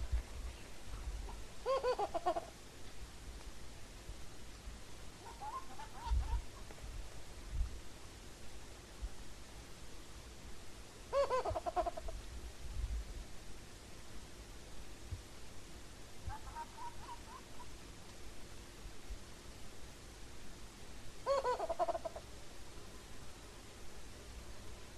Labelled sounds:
Jocotoco Antpitta (Grallaria ridgelyi)